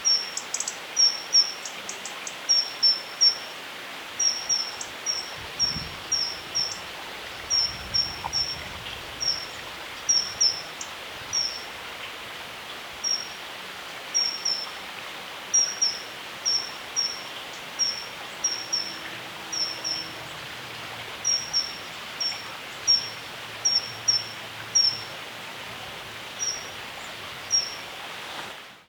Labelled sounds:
Dunnock (Prunella modularis)